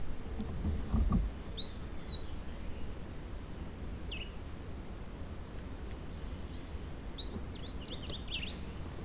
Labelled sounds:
Southern Beardless Tyrannulet (Camptostoma obsoletum)
- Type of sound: call
- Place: Victoria, Entre Ríos, Argentina
- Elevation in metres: 10
- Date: 2022-10-07 10:21